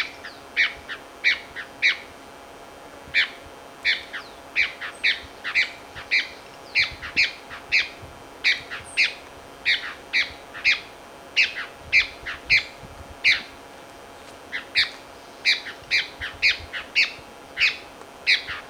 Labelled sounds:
Rufous-backed Antvireo (Dysithamnus xanthopterus)
- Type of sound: call